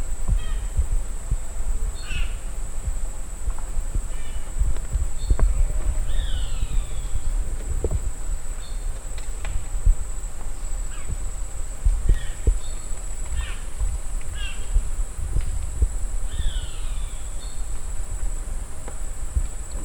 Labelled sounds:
Black-chested Jay (Cyanocorax affinis)
- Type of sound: song